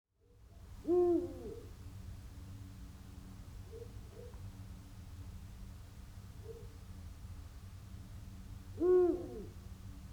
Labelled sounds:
Eurasian Eagle-Owl (Bubo bubo)
- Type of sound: song
- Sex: male
- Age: adult
- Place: Cordes-sur-Ciel, Tarn, Occitanie, France
- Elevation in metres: 280
- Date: 2022-12-06 22:20